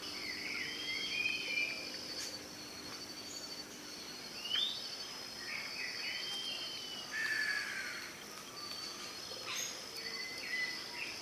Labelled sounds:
Golden-green Woodpecker (Piculus chrysochloros)
- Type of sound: call, drumming
- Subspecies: laemostictus
- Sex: male
- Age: adult
- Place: Condomínio Mansões do Araguaia - Nova Crixás, Goiás, Brazil
- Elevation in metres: 240
- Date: 2023-10-13 6:14
- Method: in the hand